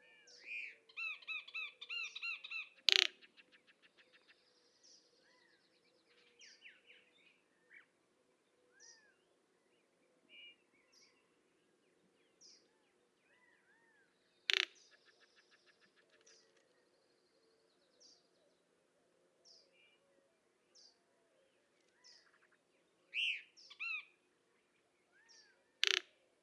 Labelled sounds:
Greater Roadrunner (Geococcyx californianus)
- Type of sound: bill rattle